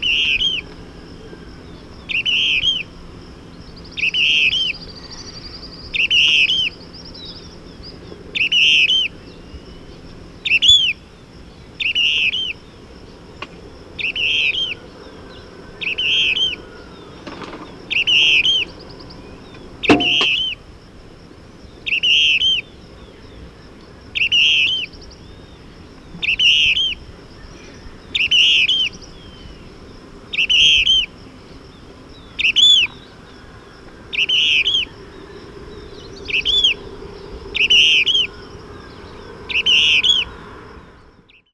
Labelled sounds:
Yellow-bellied Elaenia (Elaenia flavogaster)
- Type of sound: dawn song